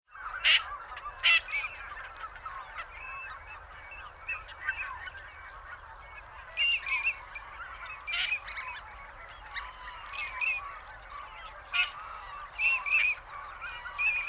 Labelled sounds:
Eurasian Teal (Anas crecca)
- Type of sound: display calls
- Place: Uitkerkse polders, West-Vlaanderen, Belgium
- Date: 2007-02-04 09:20
- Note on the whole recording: Group of males and females